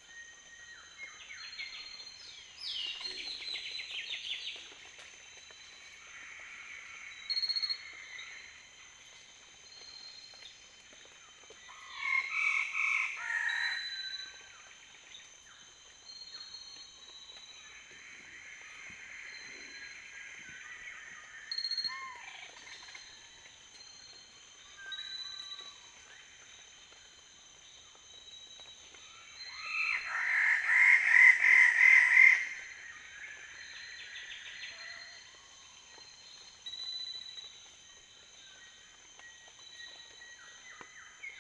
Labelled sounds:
Standardwing (Semioptera wallacii)
- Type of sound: song